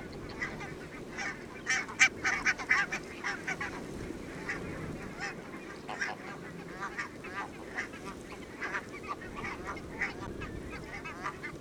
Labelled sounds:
Barnacle Goose (Branta leucopsis)
- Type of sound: call